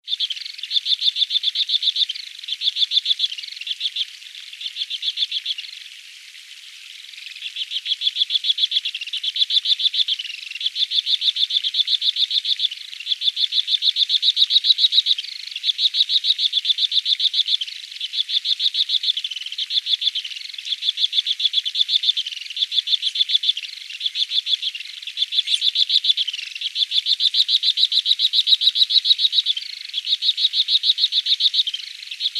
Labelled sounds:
Rufous-banded Miner (Geositta rufipennis)
- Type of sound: song
- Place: Farallones, Region Metropolitana, Chile
- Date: 2003-10-14